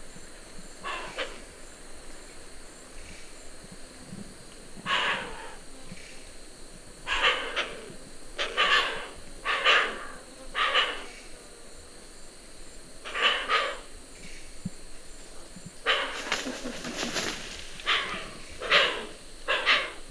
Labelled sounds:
Hoatzin (Opisthocomus hoazin)
- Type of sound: call